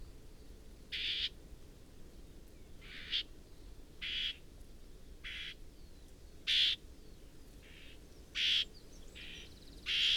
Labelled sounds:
Common Whitethroat (Curruca communis)
- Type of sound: call
- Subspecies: communis
- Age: adult
- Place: Ryedale District, (near West Lutton), North Yorkshire, England, United Kingdom
- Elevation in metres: 150
- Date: 2019-07-05 07:27